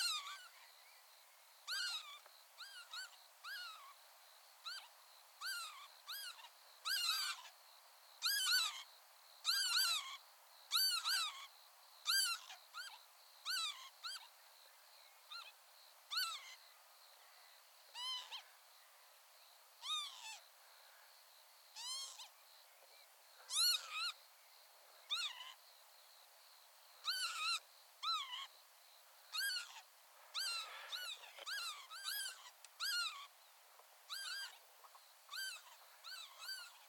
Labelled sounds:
Northern Lapwing (Vanellus vanellus)